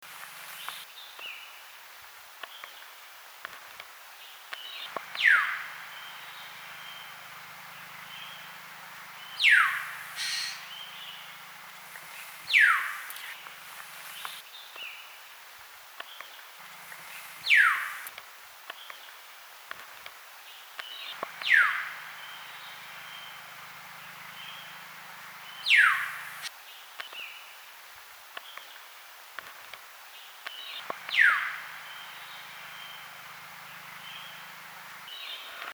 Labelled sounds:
Black-hooded Oriole (Oriolus xanthornus)
- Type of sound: call
- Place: Dhikala Forest Rest House, Jim Corbett National Park, Uttaranchal, India
- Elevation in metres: 380
- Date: 2018-01-23 10:00